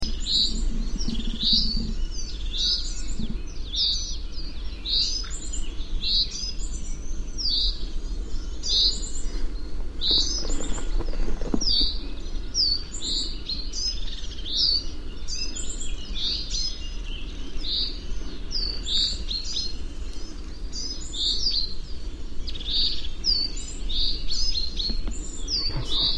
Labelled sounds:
Common Chaffinch (Fringilla coelebs)
- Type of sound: call
- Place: Auroux, Lozère, Occitanie, France
- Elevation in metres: 1100
- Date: 2018-07-16 08:00